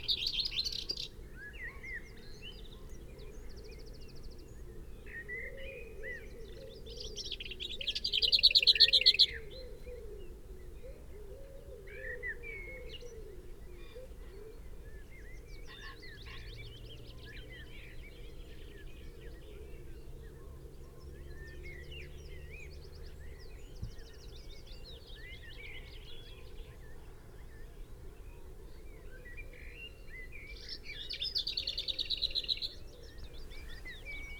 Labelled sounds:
Lesser Whitethroat (Curruca curruca)
- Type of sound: song
- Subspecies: curruca
- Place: Ryedale District (near West Lutton), North Yorkshire, England, United Kingdom
- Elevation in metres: 100
- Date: 2018-04-27 07:08